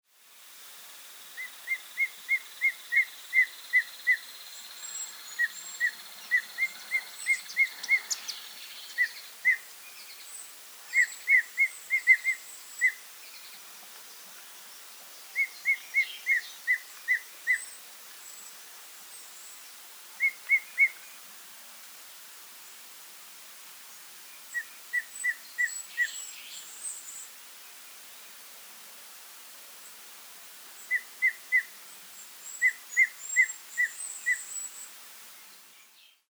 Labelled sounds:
Smoky Bush Tyrant (Myiotheretes fumigatus)
- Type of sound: call
- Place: Santa Teresa, La Convención, Cuzco, Peru
- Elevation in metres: 3600
- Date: 2019-10-09 07:07